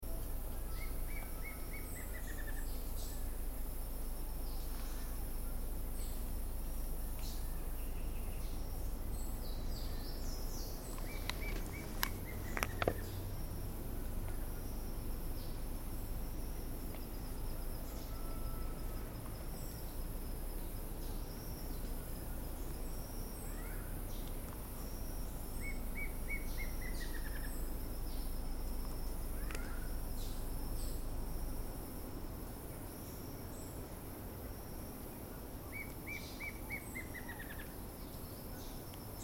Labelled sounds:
Plain Antvireo (Dysithamnus mentalis)
- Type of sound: call, song
- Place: Poços de Caldas, Minas Gerais, Brazil
- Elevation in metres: 1300
- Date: 2014-02-23 06:00